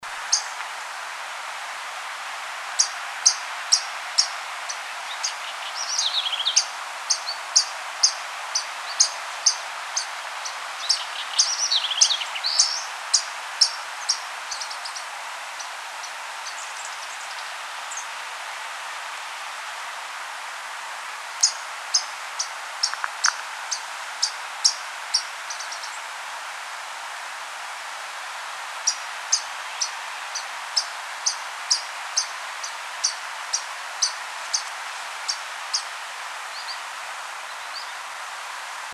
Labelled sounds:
Sparkling Violetear (Colibri coruscans)
- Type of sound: song
- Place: Sorata, Larceja, Departamento de La Paz, Bolivia
- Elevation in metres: 2800
- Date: 1991-12-21 16:00